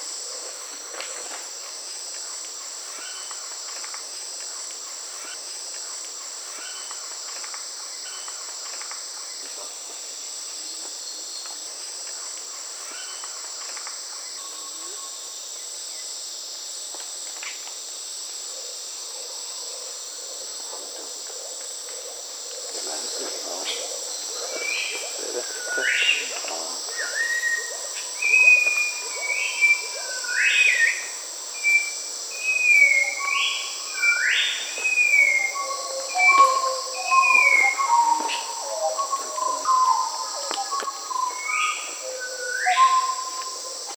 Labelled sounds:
Biak Monarch (Symposiachrus brehmii)
- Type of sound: call